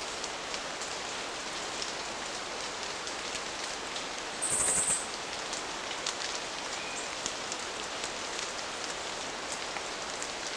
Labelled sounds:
White-throated Oxylabes (Oxylabes madagascariensis)
- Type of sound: call